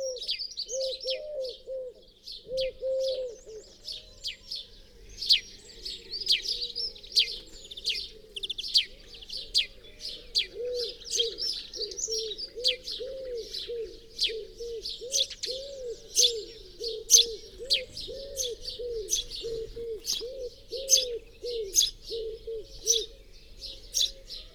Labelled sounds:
House Sparrow (Passer domesticus)
- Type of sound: call